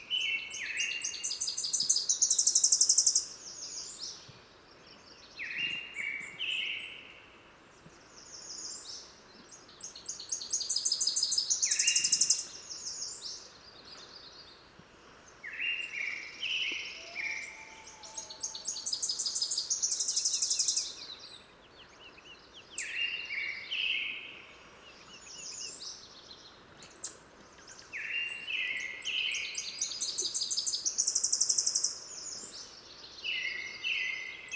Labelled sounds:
Tennessee Warbler (Leiothlypis peregrina)
- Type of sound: song
- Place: John Prince Research Forest, Canada
- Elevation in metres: 750
- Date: 2022-05-31 06:30